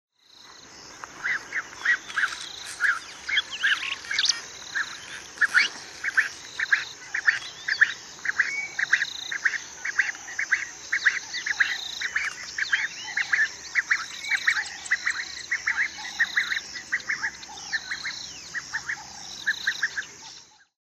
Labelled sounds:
Spur-winged Goose (Plectropterus gambensis)
- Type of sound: call
- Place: Nylsvley Nature Reserve, Limpopo, South Africa
- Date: 2013-02-03 06:00